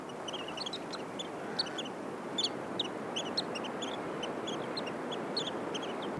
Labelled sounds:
Kentish Plover (Charadrius alexandrinus)
- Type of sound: flight call
- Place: المغسيل, محافظة ظفار, Oman
- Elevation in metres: 10
- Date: 2023-11-02 15:00
- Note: Flight calls of several birds. Sound of Arabian sea in background. +6dB